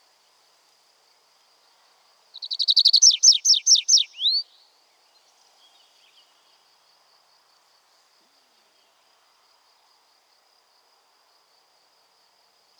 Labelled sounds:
Tree Pipit (Anthus trivialis)
- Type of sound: song